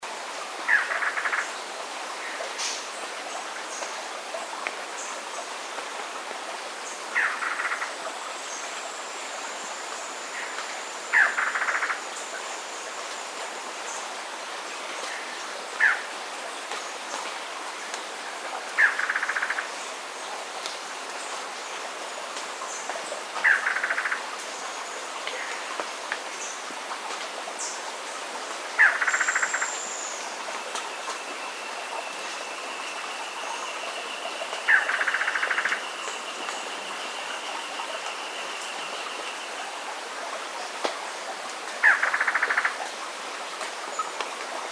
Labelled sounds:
Uniform Antshrike (Thamnophilus unicolor)
- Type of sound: call
- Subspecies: unicolor
- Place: Tandayapa Bird Lodge, Tandayapa Valley, Pichincha, Ecuador
- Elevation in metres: 1830
- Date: 2001-01-18 12:00